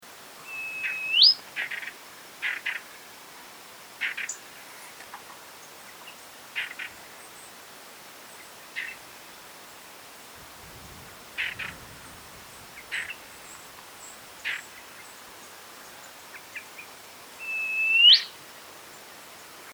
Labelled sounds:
Loja Tyrannulet (Zimmerius flavidifrons)
- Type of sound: call
- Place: El Tundo, Sozoranga, Loja, Ecuador
- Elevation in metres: 1800
- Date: 2018-03-28